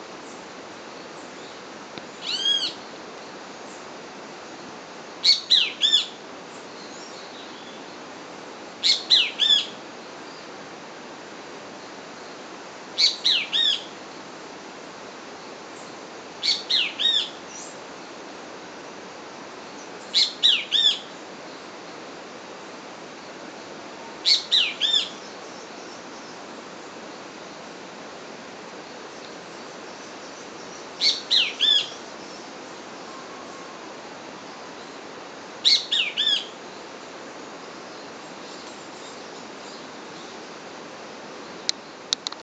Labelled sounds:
Great Kiskadee (Pitangus sulphuratus)
- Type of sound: song